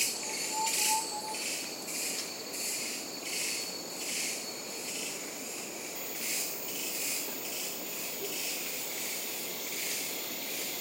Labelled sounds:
Thrush-like Antpitta (Myrmothera campanisona)
- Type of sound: song